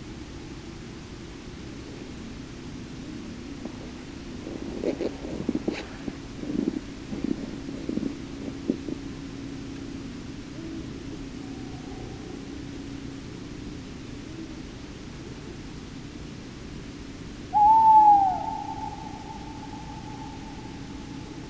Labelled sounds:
Tawny Owl (Strix aluco)
- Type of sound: song